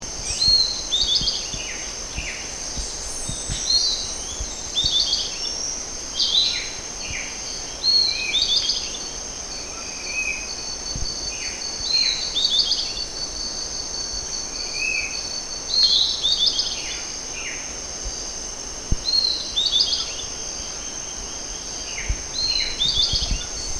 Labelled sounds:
Southern Beardless Tyrannulet (Camptostoma obsoletum)
- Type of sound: song
- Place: Cristalino Jungle Lodge, MT, Brazil
- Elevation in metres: 260
- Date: 2018-08-09 06:00